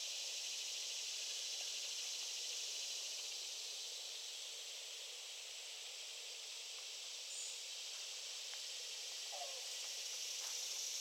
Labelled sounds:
Yellow-billed Cuckoo (Coccyzus americanus)
- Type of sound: call